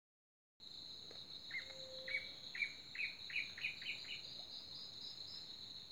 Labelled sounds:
Black Antbird (Cercomacroides serva)
- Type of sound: song
- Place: Puerto Nariño, Amazonas, Colombia
- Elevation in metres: 70
- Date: 2016-09-16 07:00